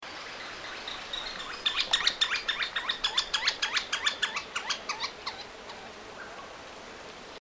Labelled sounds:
Green-backed Woodpecker (Campethera cailliautii)
- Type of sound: call
- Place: North Swaka Forest Reserve, Mkushi, Central Province, Zambia
- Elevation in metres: 1200
- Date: 2023-09-03